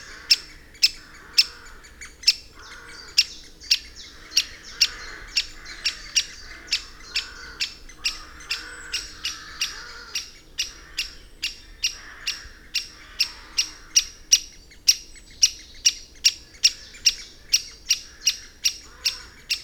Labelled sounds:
Great Spotted Woodpecker (Dendrocopos major)